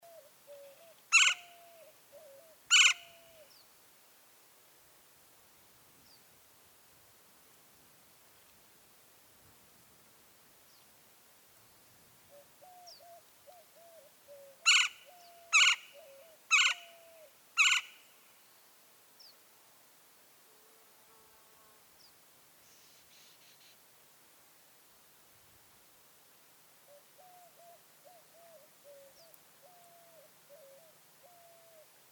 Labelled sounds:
Gila Woodpecker (Melanerpes uropygialis)
- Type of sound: call
- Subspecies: cardonensis
- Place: Arroyo Huatamote, near Percebu, Baja California, Mexico
- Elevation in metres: 100
- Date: 2008-05-07 18:30